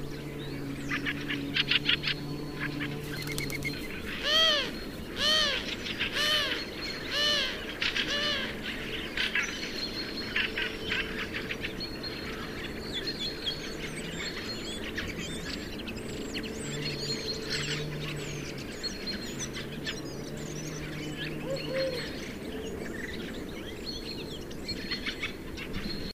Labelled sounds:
Eurasian Collared Dove (Streptopelia decaocto)